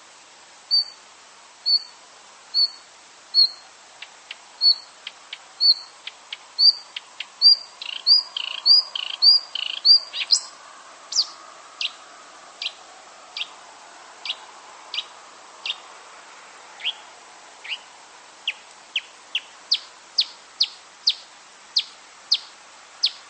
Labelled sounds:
Marsh Warbler (Acrocephalus palustris)
- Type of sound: song